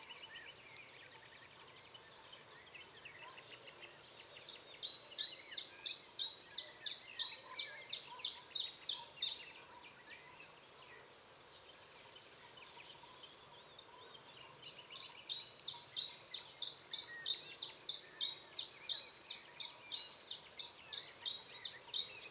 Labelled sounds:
Common Chiffchaff (Phylloscopus collybita)
- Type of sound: song